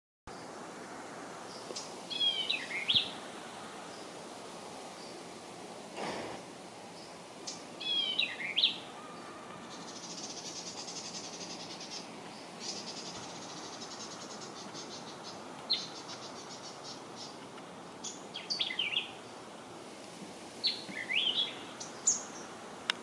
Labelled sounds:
White-eyed Vireo (Vireo griseus)
- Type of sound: call, song
- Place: Joaquín Zetina Gasca, Benito Juárez, Quintana Roo, Mexico
- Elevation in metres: 10
- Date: 2019-10-30 11:00
- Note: Identification changed to White-eyed Vireo